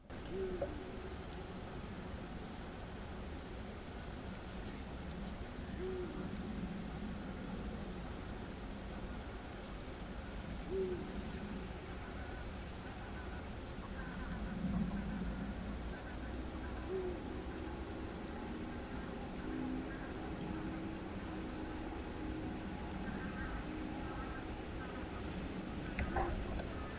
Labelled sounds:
Eurasian Eagle-Owl (Bubo bubo)
- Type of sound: song
- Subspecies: bubo
- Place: Gmina Poświętne (near Suraż), Białystok County, Podlaskie Voivodeship, Poland
- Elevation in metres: 160
- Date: 2024-03-09 17:40